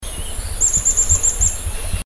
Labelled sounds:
Common Sunbird-Asity (Neodrepanis coruscans)
- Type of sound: song
- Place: Mantadia National Park, Moramanga, Toamasina, Madagascar
- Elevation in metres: 950
- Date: 2013-12-18 10:30